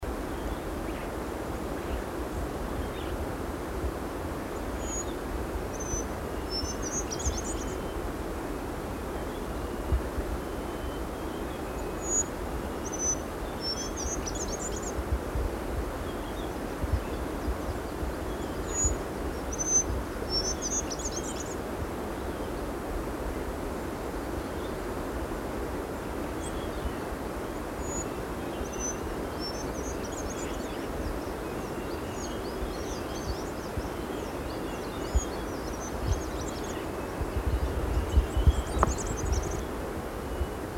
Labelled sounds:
Bluish Flowerpiercer (Diglossa caerulescens)
- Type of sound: flight call, song
- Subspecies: media
- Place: Zamora-Chinchipe: above Río Blanco, Ecuador
- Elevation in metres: 2580
- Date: 2006-03-19 07:45
- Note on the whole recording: Last call in flight. Humid forest